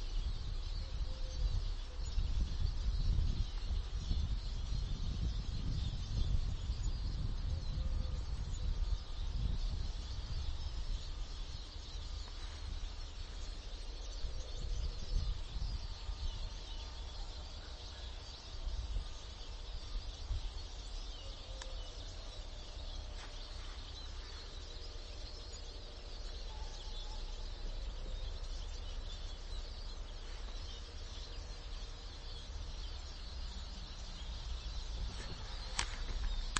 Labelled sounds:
Eurasian Siskin (Spinus spinus)